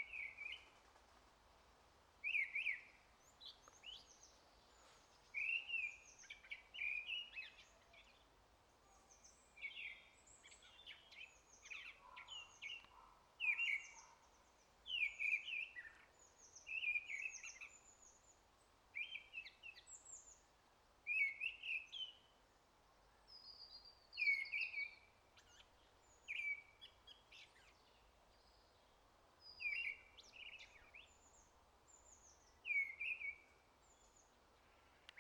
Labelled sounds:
Mistle Thrush (Turdus viscivorus)
- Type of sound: song